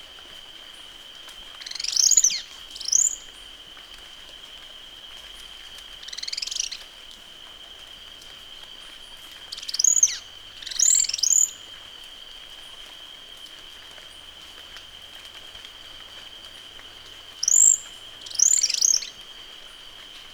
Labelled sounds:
White-bibbed Manakin (Corapipo leucorrhoa)
- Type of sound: lekking